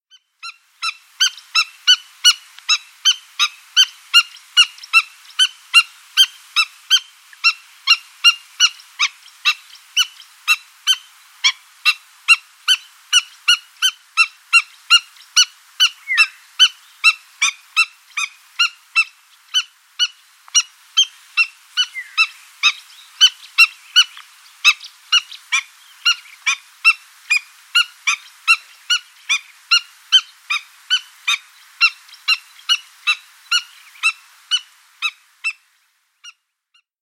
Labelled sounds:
Black-winged Stilt (Himantopus himantopus)
- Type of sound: call
- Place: Ngciyo Pans, Eastern Cape, South Africa
- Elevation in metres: 10
- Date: 2016-12-26 08:36